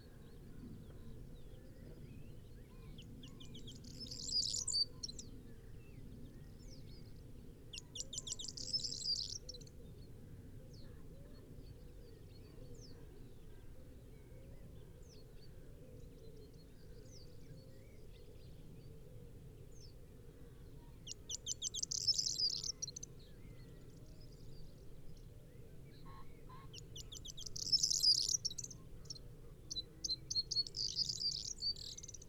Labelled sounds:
Corn Bunting (Emberiza calandra)
- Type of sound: song